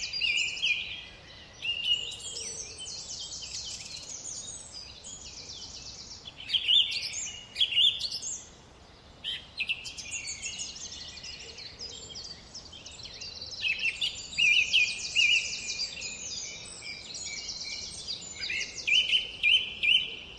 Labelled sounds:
Song Thrush (Turdus philomelos)
- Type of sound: song